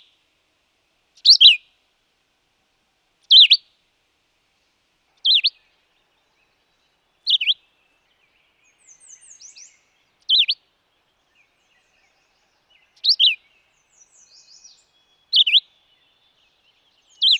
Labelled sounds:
Philadelphia Vireo (Vireo philadelphicus)
- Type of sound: song